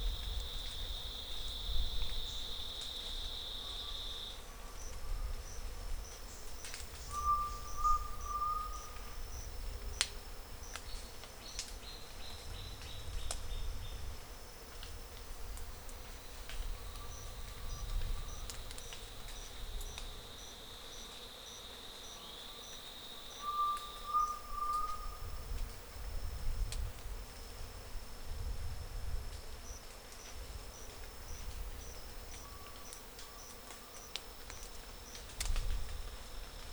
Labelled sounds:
Undulated Tinamou (Crypturellus undulatus)
- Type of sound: song